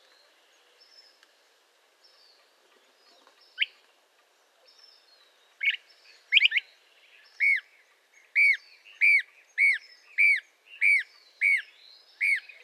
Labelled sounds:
Brown-crested Flycatcher (Myiarchus tyrannulus)